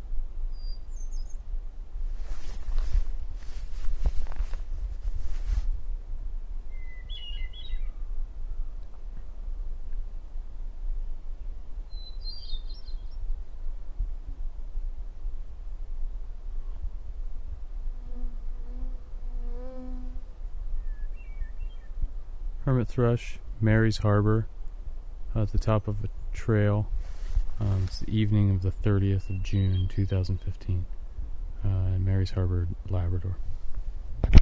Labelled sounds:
Hermit Thrush (Catharus guttatus)
- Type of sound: song